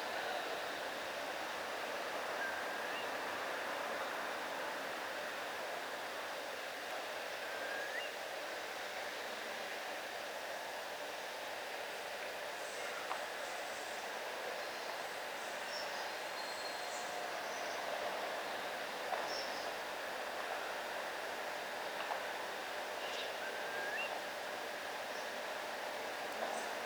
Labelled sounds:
Eurasian Curlew (Numenius arquata)
- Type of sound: flight call, nocturnal flight call
- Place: Aljarafe (near Sanlúcar la Mayor), Sevilla, Andalucía, Spain
- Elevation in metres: 140
- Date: 2024-03-20 21:03